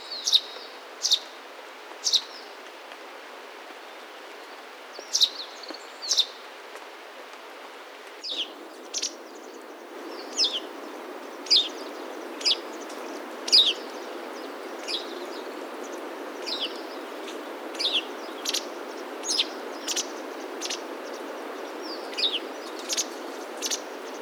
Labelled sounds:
White Wagtail (Motacilla alba)
- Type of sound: call